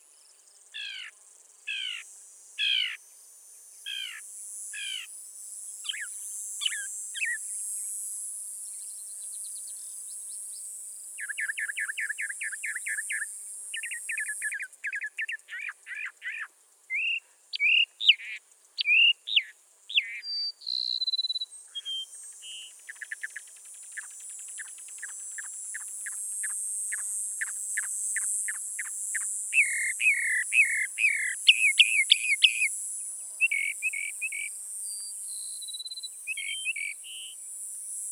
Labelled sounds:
Northern Mockingbird (Mimus polyglottos)
- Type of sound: song